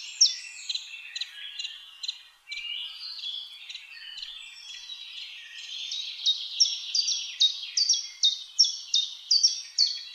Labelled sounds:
Common Chiffchaff (Phylloscopus collybita)
- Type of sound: song